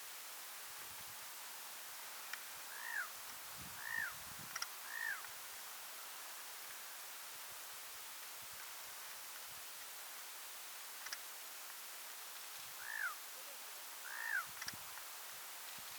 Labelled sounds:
Fan-tailed Raven (Corvus rhipidurus)
- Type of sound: call
- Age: adult
- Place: Ein Kedem, Israel
- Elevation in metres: -150
- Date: 2023-01-18 12:00